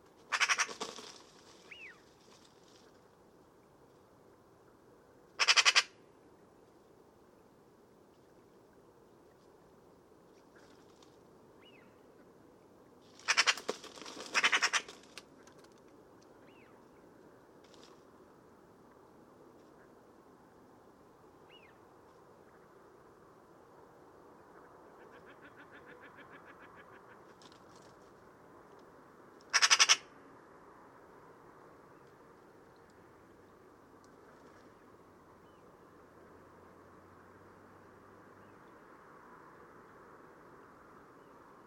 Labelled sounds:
Eurasian Magpie (Pica pica)
- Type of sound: nocturnal call